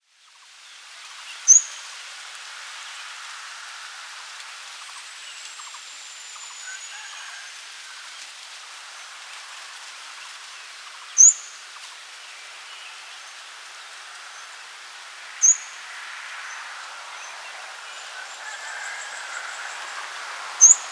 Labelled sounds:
Scarlet-backed Flowerpecker (Dicaeum cruentatum)
- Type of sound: call
- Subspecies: cruentatum
- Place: Pha Tang Shrine, Wiang Kaen District, Chiang Rai, Thailand
- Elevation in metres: 550
- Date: 2023-02-26 16:12
- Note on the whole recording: Likely the same individual as XC782968